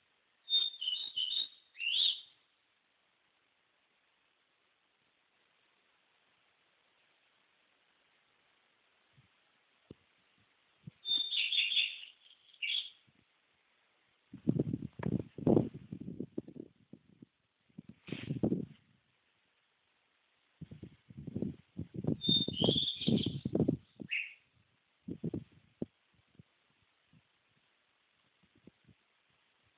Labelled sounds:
Common Redstart (Phoenicurus phoenicurus)
- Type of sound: song